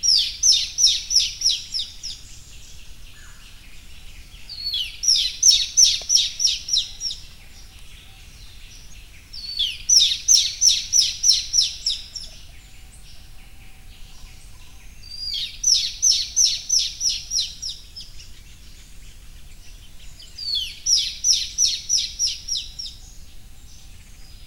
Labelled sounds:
Russet Antshrike (Thamnistes anabatinus)
- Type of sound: song